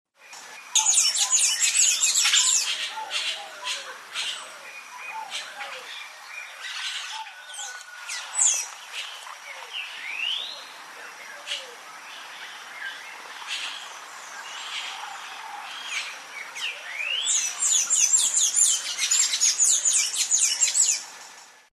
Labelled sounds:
Blue-grey Tanager (Thraupis episcopus)
- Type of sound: song
- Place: Managua, Nicaragua
- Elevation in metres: 0